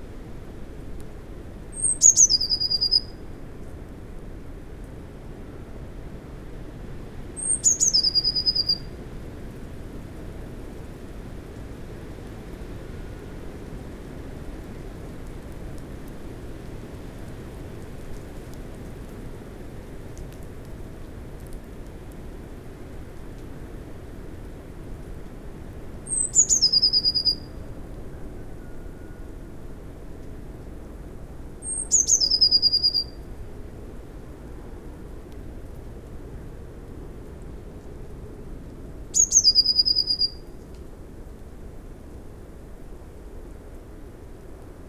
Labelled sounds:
Eurasian Blue Tit (Cyanistes caeruleus)
- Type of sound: song